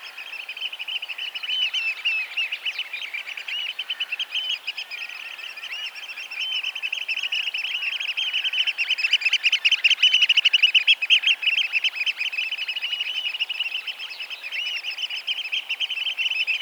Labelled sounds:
Eurasian Oystercatcher (Haematopus ostralegus)